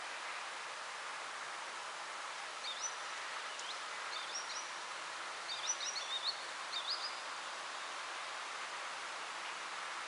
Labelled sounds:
Green Sandpiper (Tringa ochropus)
- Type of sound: nocturnal flight call
- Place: Premià de Mar, Spain
- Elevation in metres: 0
- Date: 2022-07-03 05:00